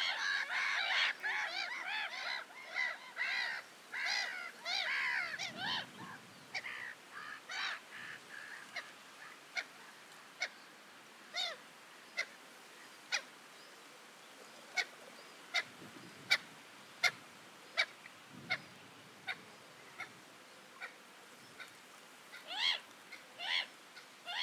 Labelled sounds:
Black-headed Gull (Chroicocephalus ridibundus)